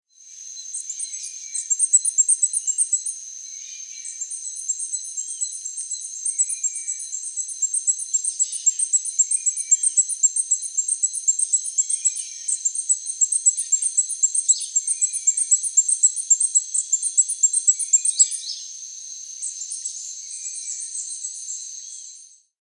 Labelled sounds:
Violet-headed Hummingbird (Klais guimeti)
- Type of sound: song
- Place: Las Heliconias Lodge, Alajuela, Costa Rica
- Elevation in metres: 800
- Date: 2010-03-24 16:25